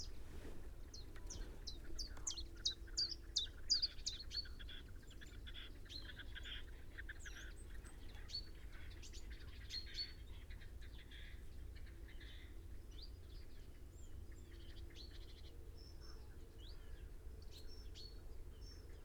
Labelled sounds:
Common Chiffchaff (Phylloscopus collybita)
- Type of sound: call, song
- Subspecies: collybita
- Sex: male
- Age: adult
- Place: Ryedale District, (near West Lutton), North Yorkshire, England, United Kingdom
- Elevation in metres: 90
- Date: 2020-10-11 07:25
- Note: Chiffchaff song ... dpa 4060s in parabolic to MixPre3 ... not edited ... background noise